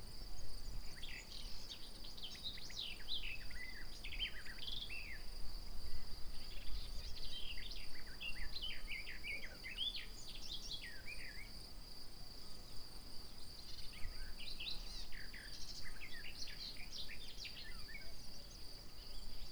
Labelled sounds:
Garden Warbler (Sylvia borin)
- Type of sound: song